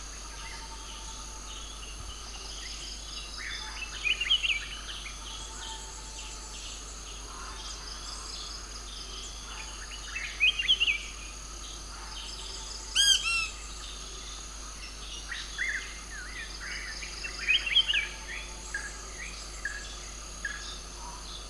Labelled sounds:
Crimson-winged Woodpecker (Picus puniceus)
- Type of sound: call